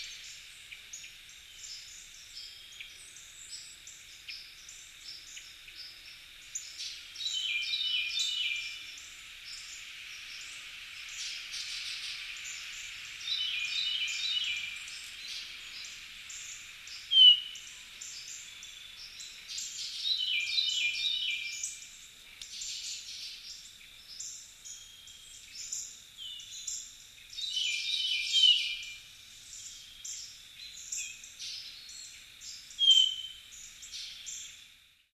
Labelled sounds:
Hermit Thrush (Catharus guttatus)
- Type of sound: call